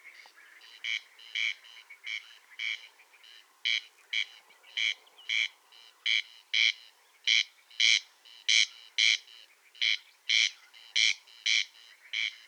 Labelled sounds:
Corn Crake (Crex crex)
- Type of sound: song
- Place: Soulaire-et-Bourg, Maine-et-Loire, Pays de la Loire, France
- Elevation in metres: 20
- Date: 2019-05-26 04:00